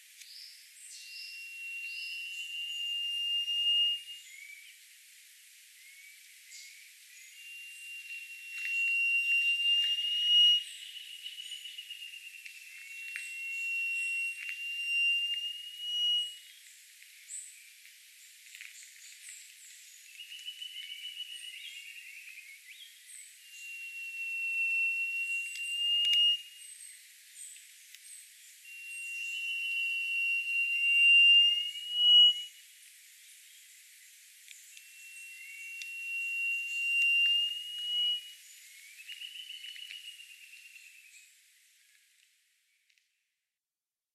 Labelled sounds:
Black-and-gold Cotinga (Lipaugus ater)
- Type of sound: song